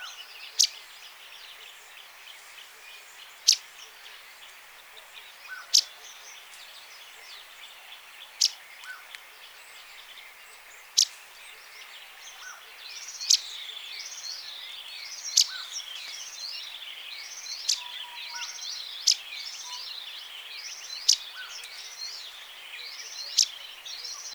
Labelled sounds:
African Pipit (Anthus cinnamomeus)
- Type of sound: call